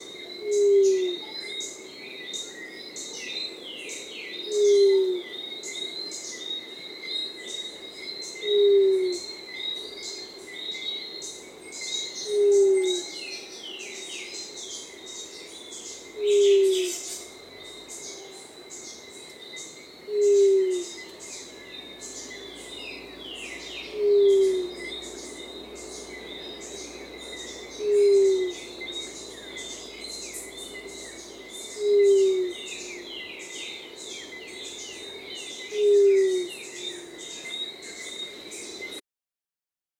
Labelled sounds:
Ruddy Quail-Dove (Geotrygon montana)
- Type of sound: song
- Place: Balata, Gros Islet, St Lucia
- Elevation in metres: 40
- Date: 2005-07-16 06:30